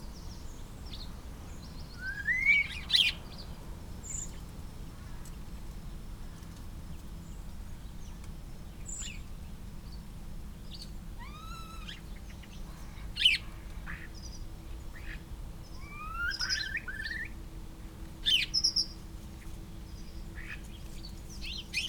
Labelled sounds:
Common Starling (Sturnus vulgaris)
- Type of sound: call, song
- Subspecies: vulgaris
- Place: Ryedale District (near Helperthorpe), North Yorkshire, England, United Kingdom
- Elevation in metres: 80
- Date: 2018-10-20 07:27
- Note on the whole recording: Starling call ... song ... not filtered ... lavalier mics clipped to sandwich box ... background noise ... mimicry